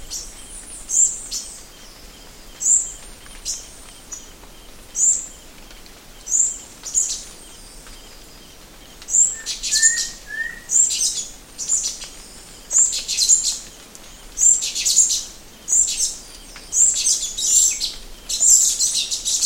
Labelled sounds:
Yellow-breasted Antpitta (Grallaria flavotincta)
- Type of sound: call